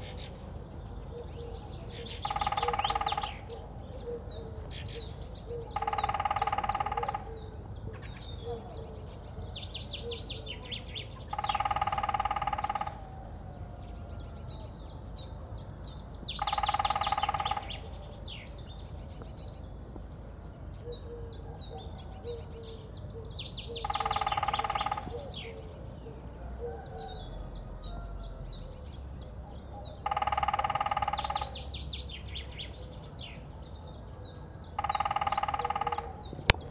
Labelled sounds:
Great Spotted Woodpecker (Dendrocopos major)
- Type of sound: drumming